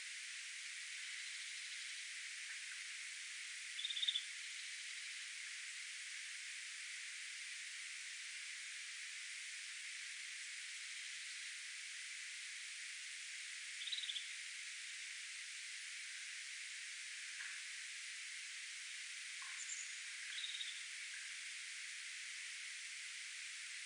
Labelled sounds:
European Crested Tit (Lophophanes cristatus)
- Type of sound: song